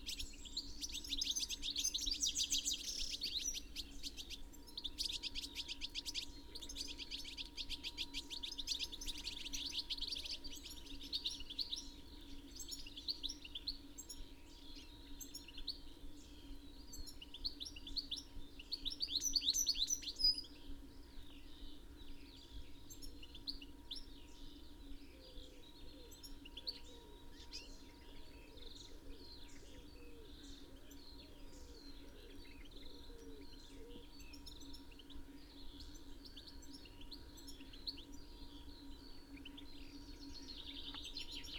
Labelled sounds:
European Goldfinch (Carduelis carduelis)